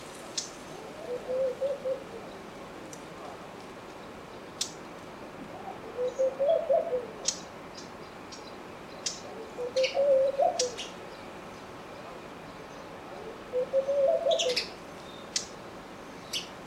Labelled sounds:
Laughing Dove (Spilopelia senegalensis)
- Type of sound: song
- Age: adult
- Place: Dahab, Dahab, South Sinai Governorate, Egypt
- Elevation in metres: 10
- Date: 2024-03-30 07:17